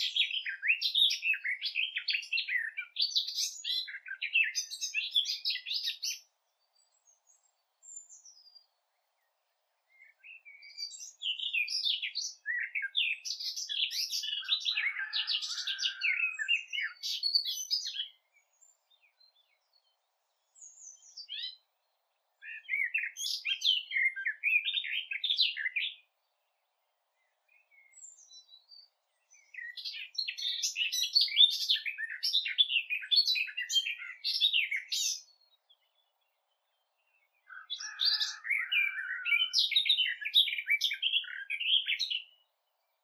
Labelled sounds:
Garden Warbler (Sylvia borin)
- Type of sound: song